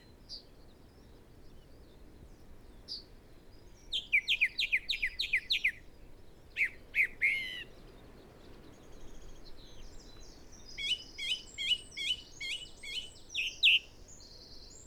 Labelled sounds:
Song Thrush (Turdus philomelos)
- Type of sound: song